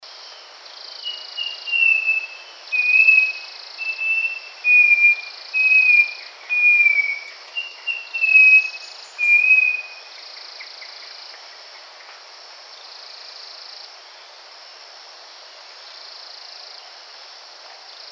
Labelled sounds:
Striated Wren-Babbler (Ptilocichla mindanensis)
- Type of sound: call, song
- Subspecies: minuta
- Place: nr Milan waterfall, Taft, Samar NP, Eastern Visayas, Philippines
- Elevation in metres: 130
- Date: 2020-02-26 07:49